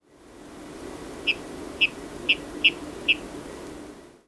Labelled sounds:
Water Rail (Rallus aquaticus)
- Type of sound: nocturnal flight call
- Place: Dirigentvägen, Sweden
- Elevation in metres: 30
- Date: 2023-04-09 21:18
- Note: Nocmig in suburban Uppsala using Zoom F2 and Telinga parabolic